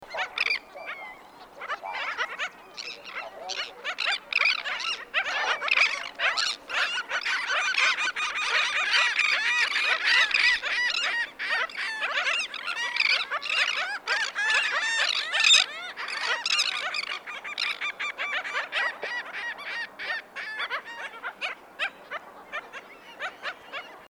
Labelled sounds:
Elegant Tern (Thalasseus elegans)
- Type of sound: flight call
- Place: Bahía la Ventosa, Salina Cruz, Oaxaca, Mexico
- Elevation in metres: 10
- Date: 2015-03-24 17:49